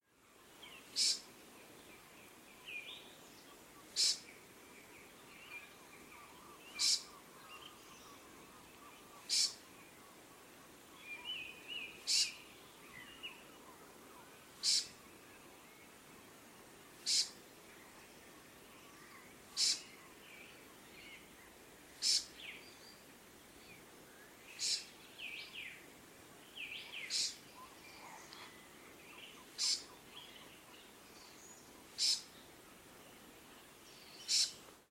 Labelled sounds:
Boreal Owl (Aegolius funereus)
- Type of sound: begging call
- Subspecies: funereus
- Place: Paldiski linn, Harju maakond, Estonia
- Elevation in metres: 10
- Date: 2016-06-14 03:30